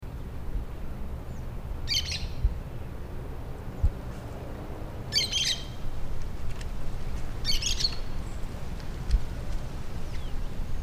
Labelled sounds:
Yellow-chevroned Parakeet (Brotogeris chiriri)
- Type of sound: call
- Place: Pirenópolis, Goiás, Brazil
- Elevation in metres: 800
- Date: 2013-09-11 12:00